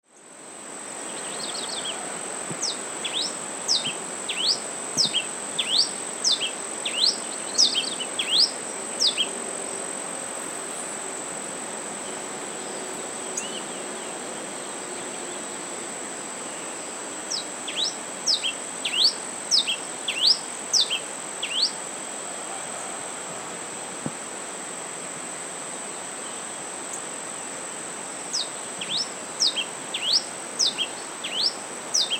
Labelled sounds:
Red Pileated Finch (Coryphospingus cucullatus)
- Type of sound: song
- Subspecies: fargoi
- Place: Parque Nacional Podocarpus, Bombuscaro, Zamora Chinchipe, Ecuador
- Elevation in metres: 1000
- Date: 2015-11-24 09:00
- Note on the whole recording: Recorded in the road to Bombuscaro. This bird is some easy to encounter in Zamora now. More info: Coryphospingus cucullatus - Ecuador